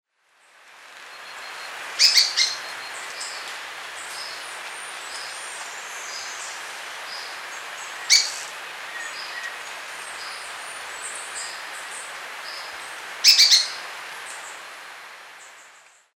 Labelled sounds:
White-throated Spadebill (Platyrinchus mystaceus)
- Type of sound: calls
- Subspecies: albogularis
- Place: Pichincha: Mindo area, Ecuador
- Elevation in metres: 1500
- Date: 1997-08-15